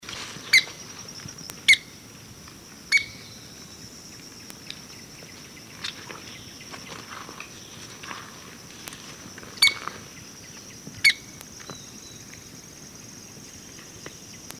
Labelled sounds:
Masked Water Tyrant (Fluvicola nengeta)
- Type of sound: call, disturbance call
- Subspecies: atripennis
- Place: Manabí: Río Ayampe, Ecuador
- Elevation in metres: 25
- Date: 1990-12-30 06:55